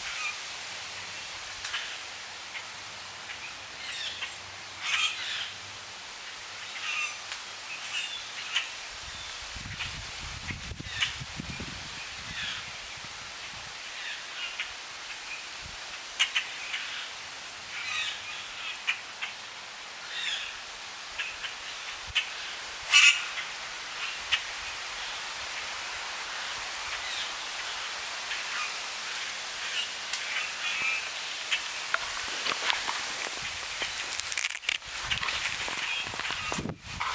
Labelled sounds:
Common Grackle (Quiscalus quiscula)
- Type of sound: call